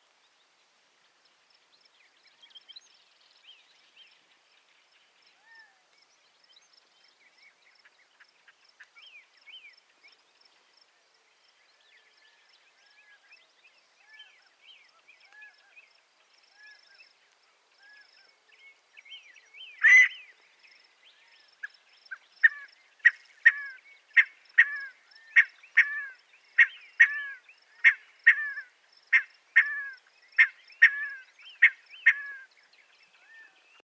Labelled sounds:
Scaled Quail (Callipepla squamata)